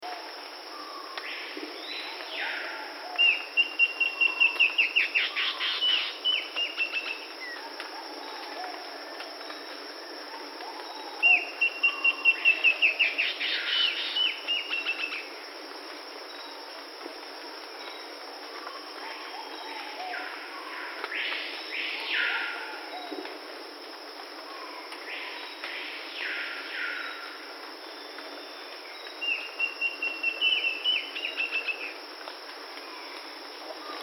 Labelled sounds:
Manicore Warbling Antbird (Hypocnemis rondoni)
- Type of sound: song
- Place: Machadinho d'Oeste, Rondônia, Brazil
- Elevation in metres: 90
- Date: 2014-02-08 10:00